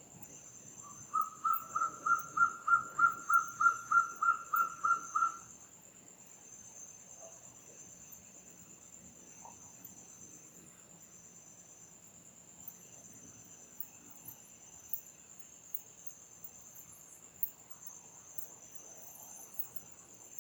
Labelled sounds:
Ferruginous Pygmy Owl (Glaucidium brasilianum)
- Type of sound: song